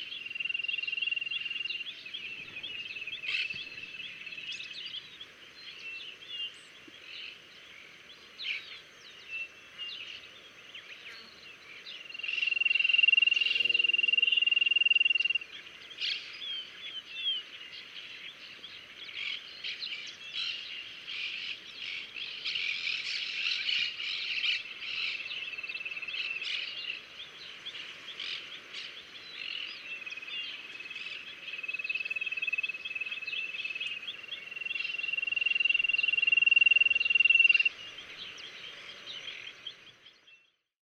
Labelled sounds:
Spotted Nothura (Nothura maculosa)
- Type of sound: song